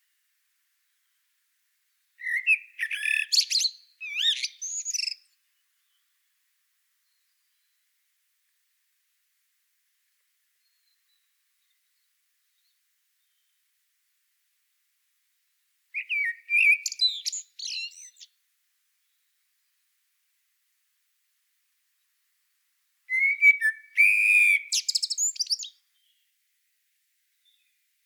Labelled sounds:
Common Blackbird (Turdus merula)
- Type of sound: song